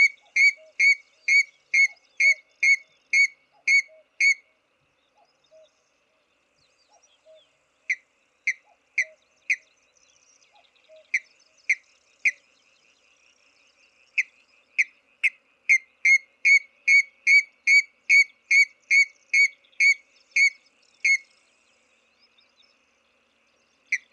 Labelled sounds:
Brown-cheeked Rail (Rallus indicus)
- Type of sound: song